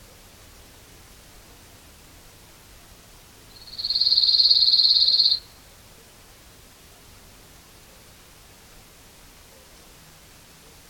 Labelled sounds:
Cirl Bunting (Emberiza cirlus)
- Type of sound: song